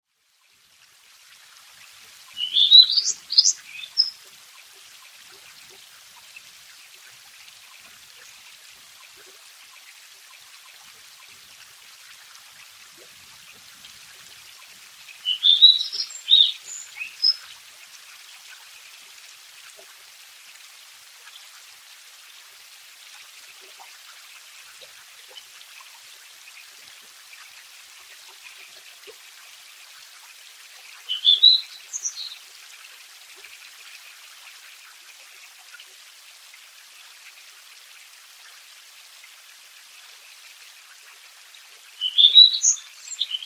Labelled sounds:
Common Redstart (Phoenicurus phoenicurus)
- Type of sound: song
- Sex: male
- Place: Bunay, Koprivshtitsa, Sofia Province, Bulgaria
- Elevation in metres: 1400
- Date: 2017-04-26 13:08